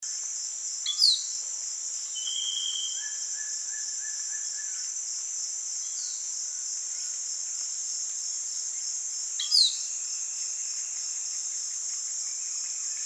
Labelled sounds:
Striolated Manakin (Machaeropterus striolatus)
- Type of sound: song
- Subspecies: striolatus
- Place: Oran, Loreto, Peru
- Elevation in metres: 120
- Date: 2013-07-24 08:00